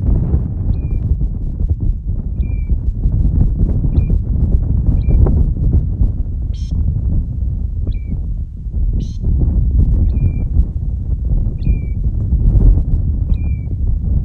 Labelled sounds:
Loggerhead Shrike (Lanius ludovicianus)
- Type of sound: call